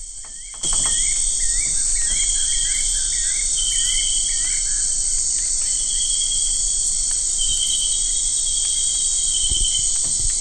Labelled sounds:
Spotted Puffbird (Bucco tamatia)
- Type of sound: song
- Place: Quebrada Matamatá, San Martín de Amacayacu, Amazonas, Colombia., Colombia
- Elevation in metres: 80
- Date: 2021-08-01 17:00